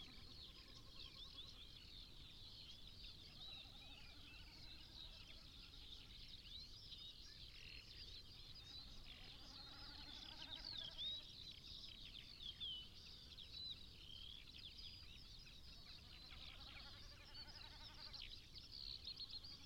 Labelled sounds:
Common Snipe (Gallinago gallinago)